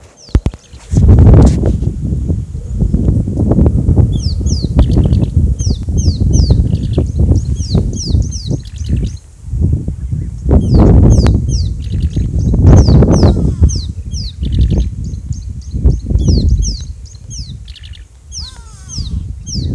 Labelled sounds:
Rattling Cisticola (Cisticola chiniana)
- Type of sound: song
- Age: adult
- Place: Mookgophong/Modimolle, Bosveld, Limpopo, South Africa
- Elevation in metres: 1300
- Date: 2019-10-25 09:00
- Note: Calling from top of bush in open grazed field near dam with reeds. Track not modified